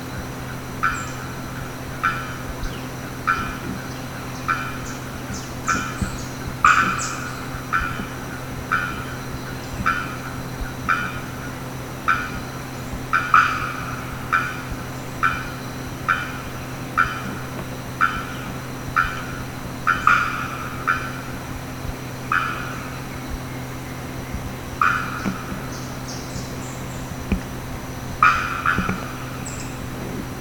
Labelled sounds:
Bearded Bellbird (Procnias averano)
- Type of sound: lekking?